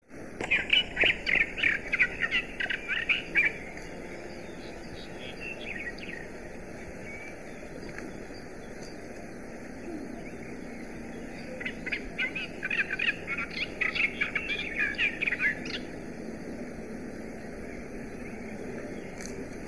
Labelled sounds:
Olive-tree Warbler (Hippolais olivetorum)
- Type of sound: song
- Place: Lesbos Prefecture, North Aegean, Egeo, Greece
- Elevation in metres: 20
- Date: 2013-05-03 18:00
- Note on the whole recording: Old Olive grove. After playback of its own brief song